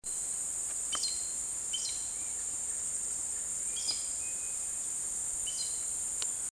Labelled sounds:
Collared Aracari (Pteroglossus torquatus)
- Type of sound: song
- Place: Refugio Mixto de Vida Silvestre Curú, Paquera, Provincia de Puntarenas, Costa Rica
- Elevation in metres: 20
- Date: 2017-01-17 09:00